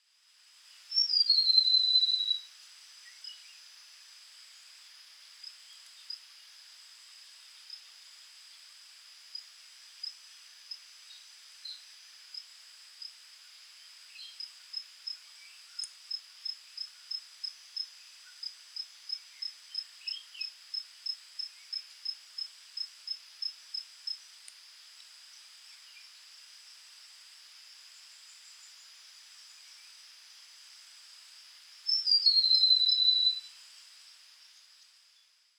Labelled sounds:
Grey-throated Babbler (Stachyris nigriceps)
- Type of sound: song
- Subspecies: rileyi
- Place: Tad Fane, Paksong KM38, Champasak, Laos
- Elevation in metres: 950
- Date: 2022-01-30 08:15